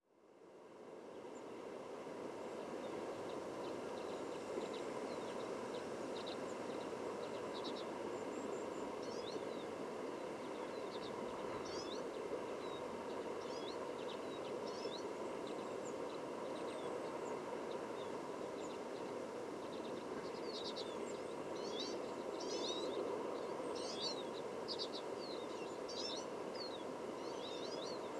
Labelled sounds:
Common Redpoll (Acanthis flammea)
- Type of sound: call, flight call
- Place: Landsort, Nynäshamn Municipality, Stockholms län, Sweden
- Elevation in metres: 10
- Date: 2023-10-06 07:00
- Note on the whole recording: Calls from passage migrants